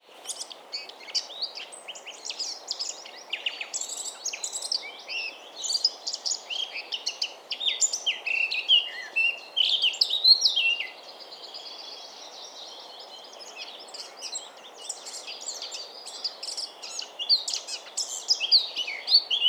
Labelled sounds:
Eurasian Blackcap (Sylvia atricapilla)
- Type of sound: song
- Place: Holmögadd, Västerbottens län, Sweden
- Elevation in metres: 0
- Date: 2018-05-19 05:00